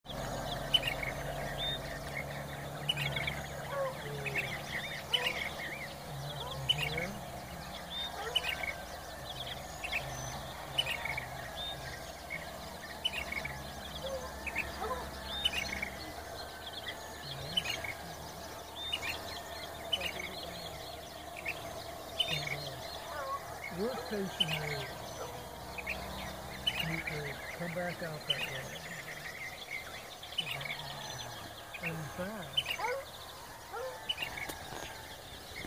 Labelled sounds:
Ash-throated Flycatcher (Myiarchus cinerascens)
- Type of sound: song
- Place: Silver City, Grant County, New Mexico, United States
- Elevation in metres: 1400
- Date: 2016-05-19 06:00
- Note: Dawn song, amplified. Dog barking in background